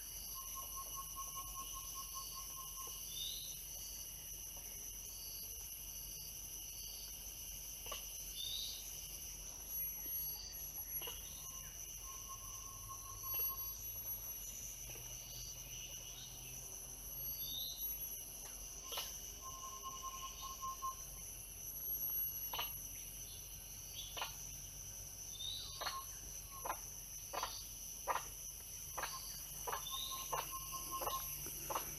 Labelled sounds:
Black-throated Babbler (Stachyris nigricollis)
- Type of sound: song